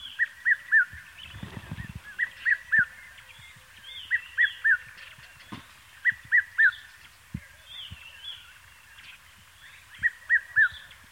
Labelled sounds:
Red-chested Cuckoo (Cuculus solitarius)
- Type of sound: song
- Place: Usambara foothills, Mtae, Tanzania
- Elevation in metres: 400
- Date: 2011-11-25 07:00
- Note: Zoom H4 Røde video mic